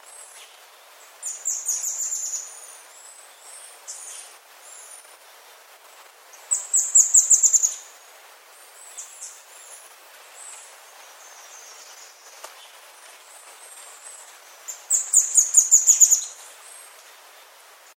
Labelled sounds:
Red-faced Spinetail (Cranioleuca erythrops)
- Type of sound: song